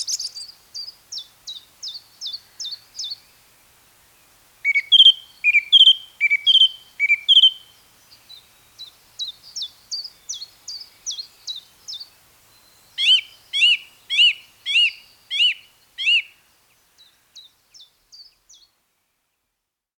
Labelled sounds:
Song Thrush (Turdus philomelos)
- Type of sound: song